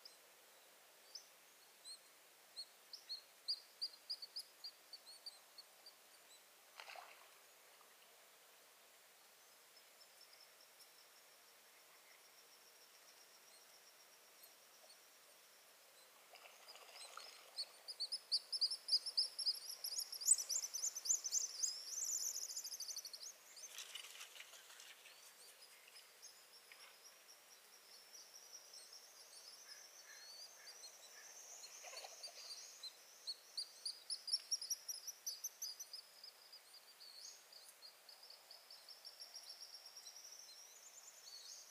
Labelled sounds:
Pigeon Guillemot (Cepphus columba)